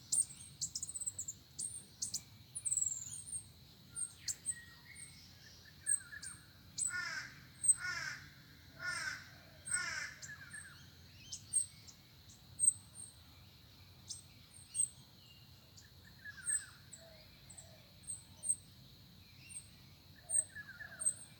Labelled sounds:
Superb Fairywren (Malurus cyaneus)
- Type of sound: call